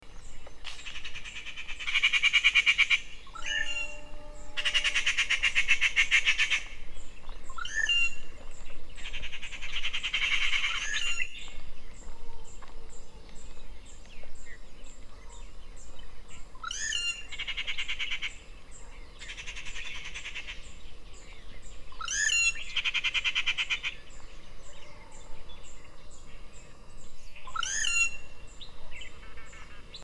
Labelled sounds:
Rufous Treepie (Dendrocitta vagabunda)
- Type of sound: call, song
- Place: Pale-Velsao, Goa, India
- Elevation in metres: 10
- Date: 2014-12-10 07:00
- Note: Two or more birds